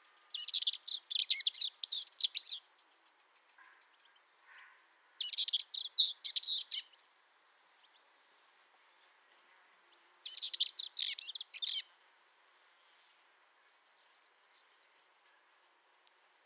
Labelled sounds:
Moltoni's Warbler (Curruca subalpina)